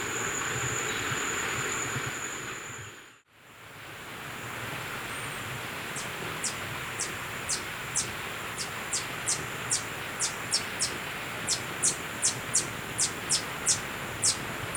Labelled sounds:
Tooth-billed Hummingbird (Androdon aequatorialis)
- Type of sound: call
- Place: Esmeraldas: 2.7 km SSE Alto Tambo, Ecuador
- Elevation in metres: 870
- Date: 1997-04-17 14:00